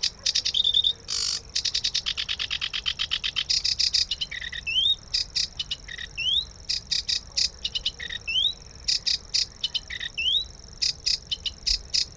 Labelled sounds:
Sedge Warbler (Acrocephalus schoenobaenus)
- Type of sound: song